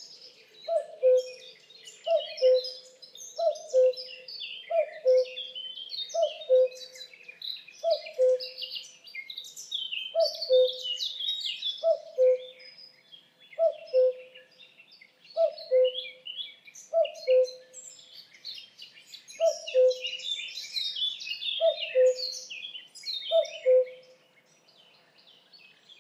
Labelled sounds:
Common Cuckoo (Cuculus canorus)
- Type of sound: song